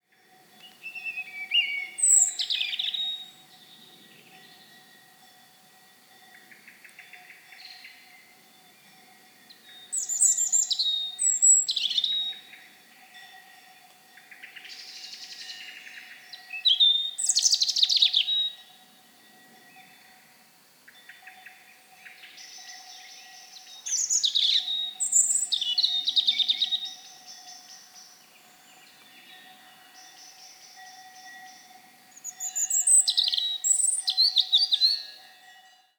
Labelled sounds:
European Robin (Erithacus rubecula)
- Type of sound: song
- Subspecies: rubecula
- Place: Termes, Lozère, Languedoc-Roussillon Midi-Pyrénées, France
- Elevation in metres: 1100
- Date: 2016-06-03 21:45
- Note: Same bird as XC328657. High-pass filtered (1000Hz, 6dB)